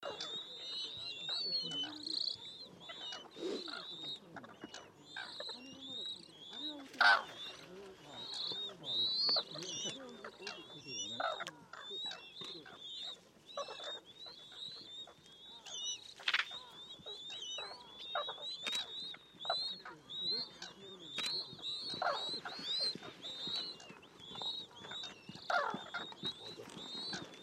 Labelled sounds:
Red-crowned Crane (Grus japonensis)
- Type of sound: call
- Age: juvenile
- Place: Kushiro, Japan
- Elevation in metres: 40
- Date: 2015-01-20 14:00